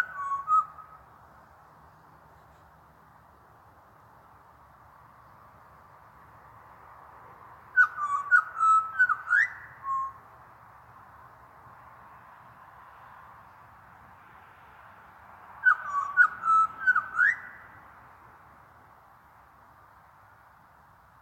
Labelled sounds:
Pied Butcherbird (Cracticus nigrogularis)
- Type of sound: call